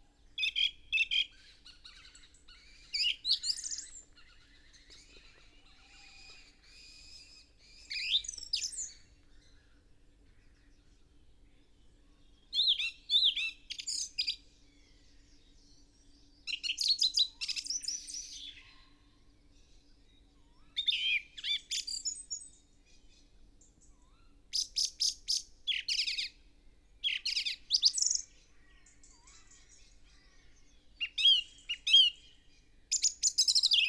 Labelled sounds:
Song Thrush (Turdus philomelos)
- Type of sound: song